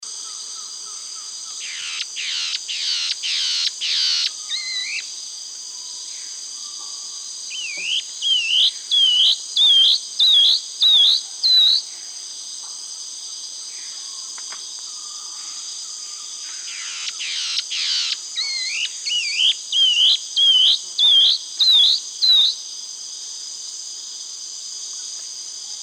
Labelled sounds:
Long-winged Antwren (Myrmotherula longipennis)
- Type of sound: call, song
- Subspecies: garbei
- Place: Reserva Extrativista Alto Juruá. Foz do Breu, Brazil
- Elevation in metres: 230
- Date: 1999-09-11 16:00
- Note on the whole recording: Várzea forest. Male, after playback